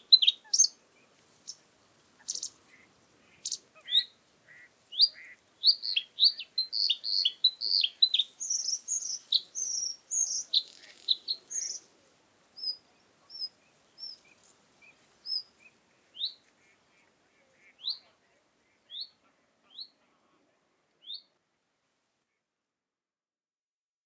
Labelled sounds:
Bluethroat (Luscinia svecica)